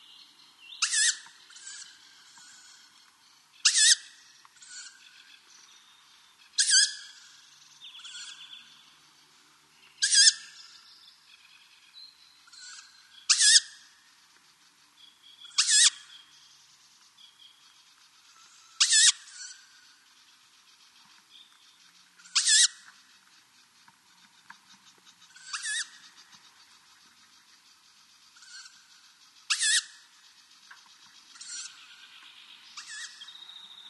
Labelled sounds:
Tawny Owl (Strix aluco)
- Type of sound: begging call